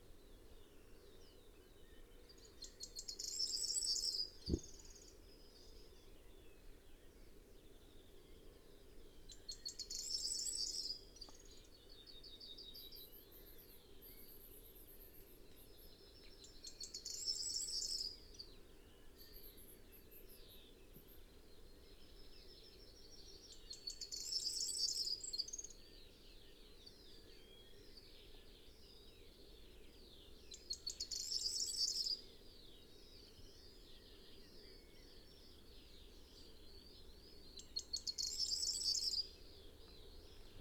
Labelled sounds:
Corn Bunting (Emberiza calandra)
- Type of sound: song